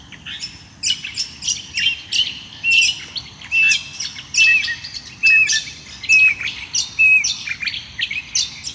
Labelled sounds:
Brush Cuckoo (Cacomantis variolosus)
- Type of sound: call
- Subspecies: variolosus
- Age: adult
- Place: Charles Darwin University, Darwin Municipality, Northern Territory, Australia
- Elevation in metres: 10
- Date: 2021-06-13 05:46